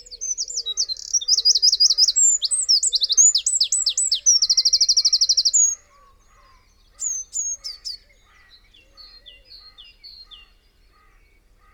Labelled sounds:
Eurasian Wren (Troglodytes troglodytes)